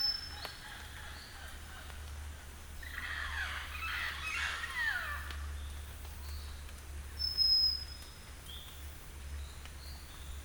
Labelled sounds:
Southern Nightingale-Wren (Microcerculus marginatus)
- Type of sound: song